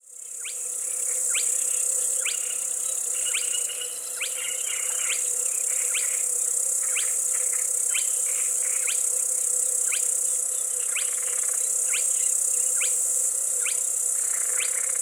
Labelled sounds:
Spotted Crake (Porzana porzana)
- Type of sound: song
- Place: Gmina Goniądz (near Wroceń), Powiat moniecki, Podlaskie, Poland
- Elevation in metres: 120
- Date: 2021-07-12 21:05
- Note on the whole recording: Biebrza river, ME 66, Tascam DR 100 MK III